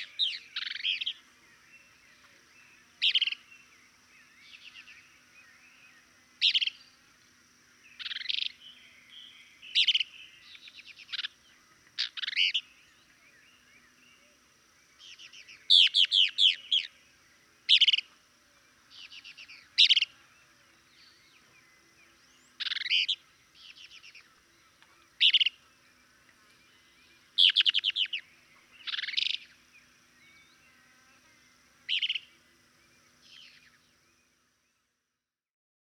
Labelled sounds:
Plain-crested Elaenia (Elaenia cristata)
- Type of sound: song